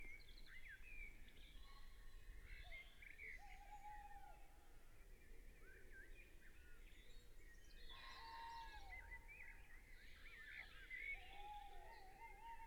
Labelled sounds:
Tawny Owl (Strix aluco)
- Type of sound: call
- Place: Ryedale District, (near Helperthorpe), North Yorkshire, England, United Kingdom
- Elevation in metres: 90
- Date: 2019-04-11 05:24